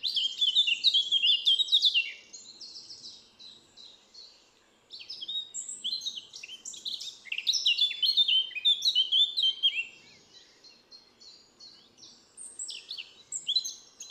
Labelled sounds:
Eurasian Blackcap (Sylvia atricapilla)